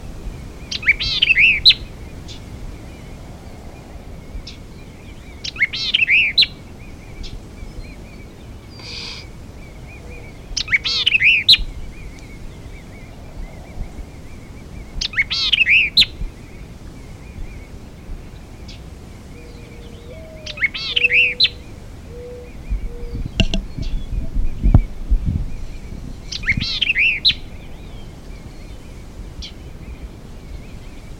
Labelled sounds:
White-eyed Vireo (Vireo griseus)
- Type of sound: song
- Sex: male
- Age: adult
- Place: Brownsville, Cameron County, Texas, United States
- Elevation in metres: 0
- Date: 1999-04-11 09:00